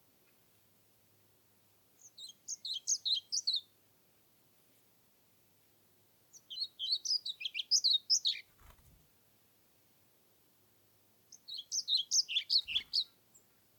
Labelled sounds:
European Pied Flycatcher (Ficedula hypoleuca)
- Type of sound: song